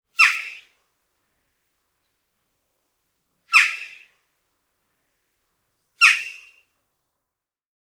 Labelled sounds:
Western Jackdaw (Coloeus monedula)
- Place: Kragujevac, Šumadijski okrug, Serbia
- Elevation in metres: 240
- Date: 2022-12-17 11:00
- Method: in the hand